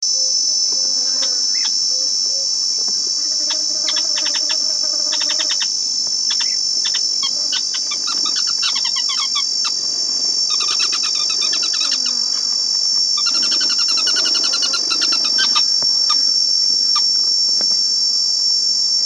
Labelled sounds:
Sociable Weaver (Philetairus socius)
- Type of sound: call
- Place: Benfontijn Gamereserve, Lejweleputswa, Free State, South Africa
- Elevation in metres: 1200
- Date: 2013-01-20